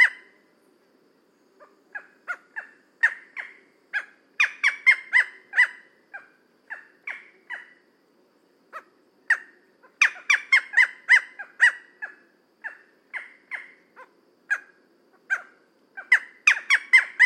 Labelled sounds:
Barred Forest Falcon (Micrastur ruficollis)
- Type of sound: song